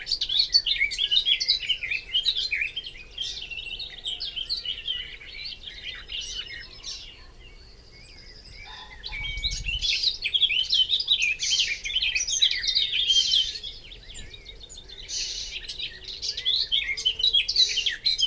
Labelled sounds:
Garden Warbler (Sylvia borin)
- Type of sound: song